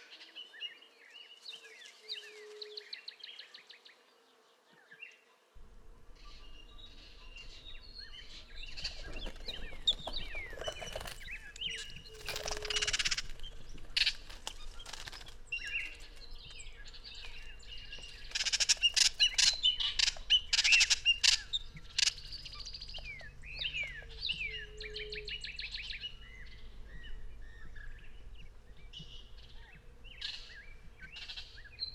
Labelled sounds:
Streak-backed Oriole (Icterus pustulatus)